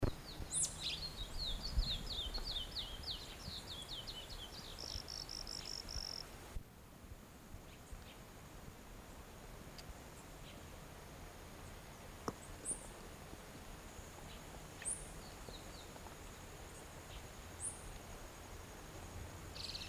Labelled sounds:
Thick-billed Seed Finch (Sporophila funerea)
- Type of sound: song
- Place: 30km SE San Lorenzo, Esmeraldas, Ecuador
- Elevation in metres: 120
- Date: 1997-07-25 17:30
- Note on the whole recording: Natural song from unseen bird in pasture